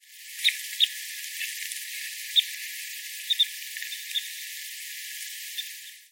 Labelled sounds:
Parrot Crossbill (Loxia pytyopsittacus)
- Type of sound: flight call
- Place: Gothenburg, Gothenburg Municipality, Västra Götaland County, Sweden
- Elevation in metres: 100
- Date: 2023-11-11 09:30
- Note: 6 db noise reduction high pass filter 1500 Hz